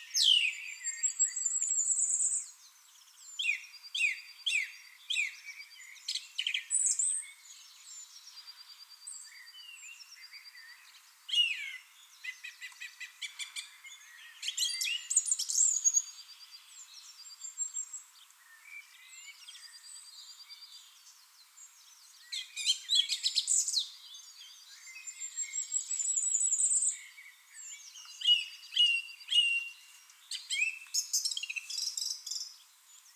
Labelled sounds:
Song Thrush (Turdus philomelos)
- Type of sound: song